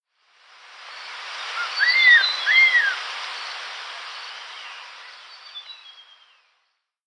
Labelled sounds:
Crested Serpent Eagle (Spilornis cheela)
- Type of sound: call
- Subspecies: burmanicus
- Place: Huay Laeng Royal Project, Wiang Kaen District, Chiang Rai, Thailand
- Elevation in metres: 950
- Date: 2023-05-21 09:09